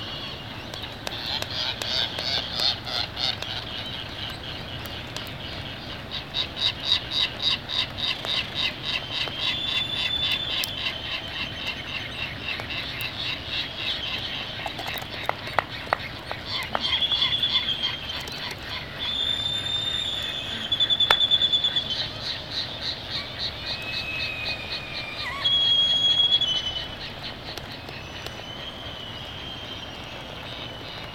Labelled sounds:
Laysan Albatross (Phoebastria immutabilis)